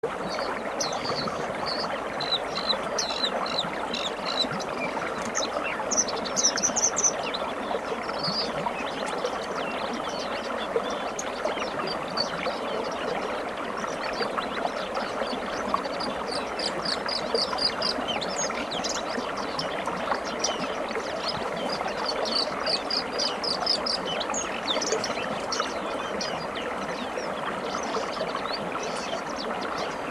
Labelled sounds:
Bluethroat (Luscinia svecica)
- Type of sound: song
- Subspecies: cyanecula
- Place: Apanasenkovskiy rayon, Stavropolskiy kray, Russian Federation
- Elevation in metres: 10
- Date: 2017-04-14 07:30